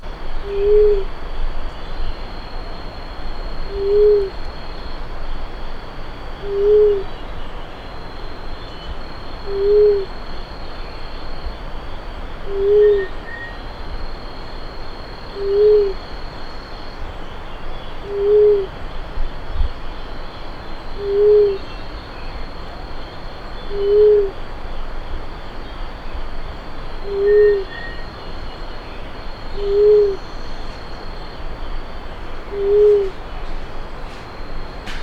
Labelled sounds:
White-throated Quail-Dove (Zentrygon frenata)
- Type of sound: song
- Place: Montezuma Peak Road, Pueblo Rico, Risaralda, W Andes - Tatama National Park, Colombia
- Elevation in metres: 1400